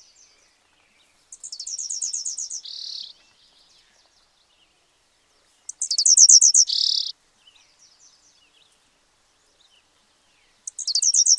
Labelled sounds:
Golden-winged Warbler (Vermivora chrysoptera)
- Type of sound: song